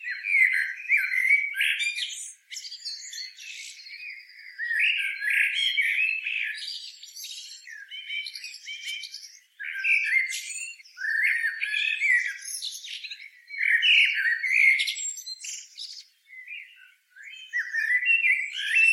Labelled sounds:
Common Blackbird (Turdus merula)
- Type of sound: song